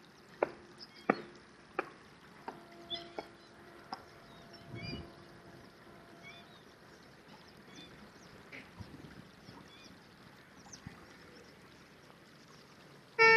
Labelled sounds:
River Tern (Sterna aurantia)
- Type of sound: call